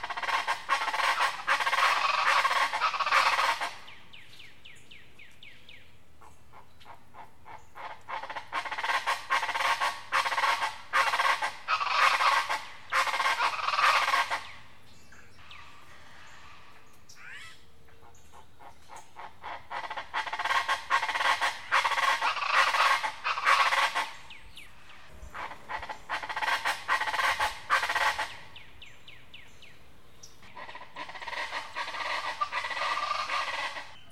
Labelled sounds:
West Mexican Chachalaca (Ortalis poliocephala)
- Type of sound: call